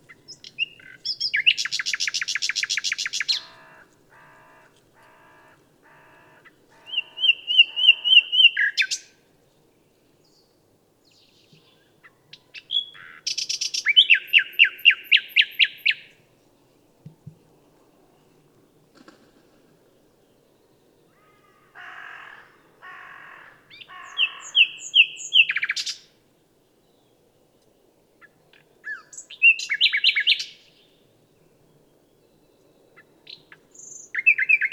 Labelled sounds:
Common Nightingale (Luscinia megarhynchos)
- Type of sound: song